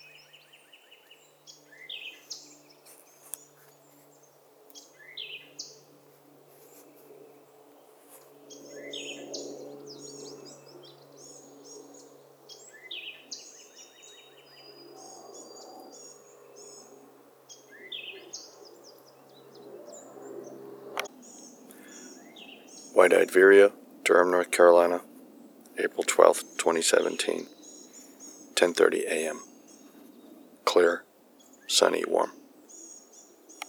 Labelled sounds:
White-eyed Vireo (Vireo griseus)
- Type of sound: song